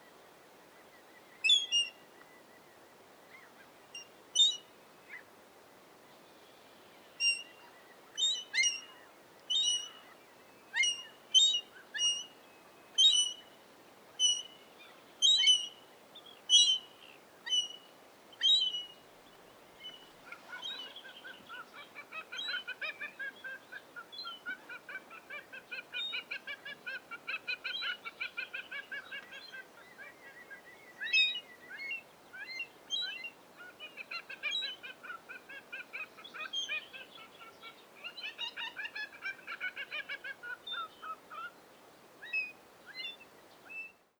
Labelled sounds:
Common Gull (Larus canus)
- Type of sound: call